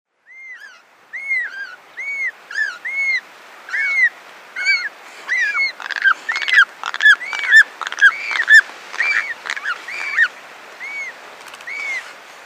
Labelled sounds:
Swallow-tailed Gull (Creagrus furcatus)
- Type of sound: song
- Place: Isla Genovesa, Galapagos, Ecuador
- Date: 2007-06-22